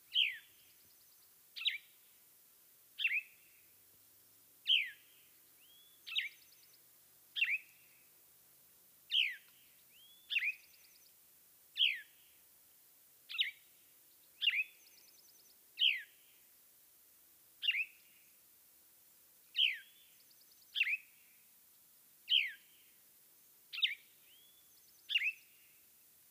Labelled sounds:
Grey Vireo (Vireo vicinior)
- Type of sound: song